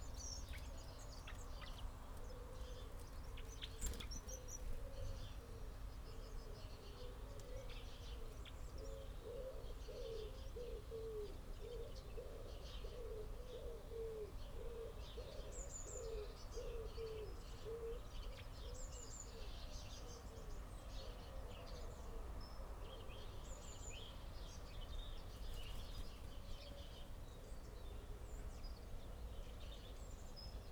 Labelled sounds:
Dunnock (Prunella modularis)